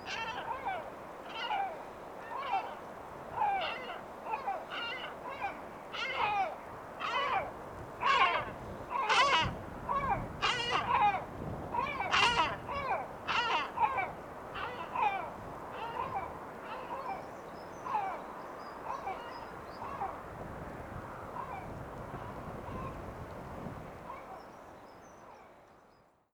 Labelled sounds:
Great Black-backed Gull (Larus marinus)
- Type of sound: flight call